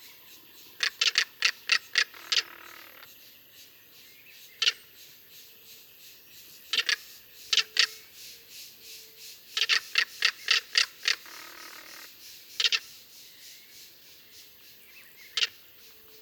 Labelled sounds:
Crested Caracara (Caracara plancus)
- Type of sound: call, duet
- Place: Aquidauana, Mato Grosso do Sul, Brazil
- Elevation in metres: 140
- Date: 2023-11-25 10:00